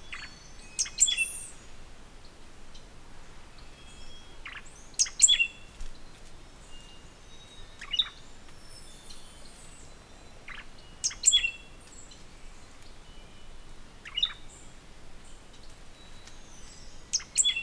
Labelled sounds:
Large-footed Finch (Pezopetes capitalis)